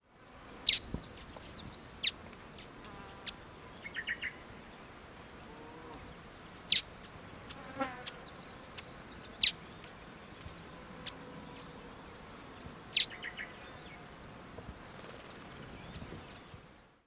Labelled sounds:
Rüppell's Weaver (Ploceus galbula)
- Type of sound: call
- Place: Ayn Hamran, Dhofar Governorate, Oman
- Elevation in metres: 110
- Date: 2017-11-24 08:30
- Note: The bird was perched. Recording equipment : Olympus LS-12 + Sennheiser ME66 Sound editing : High pass filtering (500Hz) with Audacity